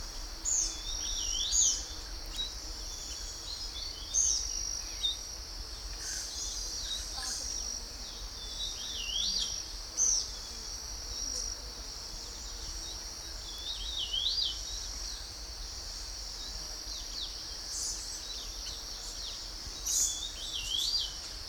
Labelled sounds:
Yellow-breasted Warbler (Phylloscopus montis)
- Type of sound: call
- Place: Subo, Apui, Alor, Indonesia
- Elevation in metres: 1100
- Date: 2014-04-06 16:43